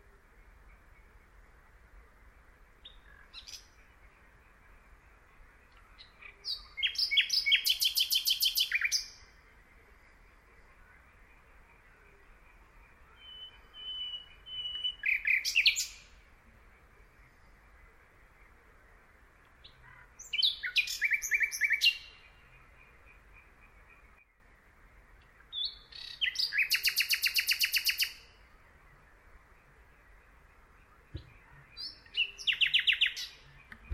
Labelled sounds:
Common Nightingale (Luscinia megarhynchos)
- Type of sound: song